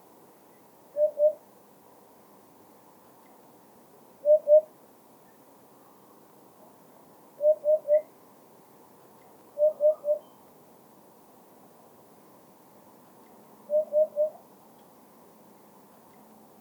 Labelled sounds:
Eurasian Hoopoe (Upupa epops)
- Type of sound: song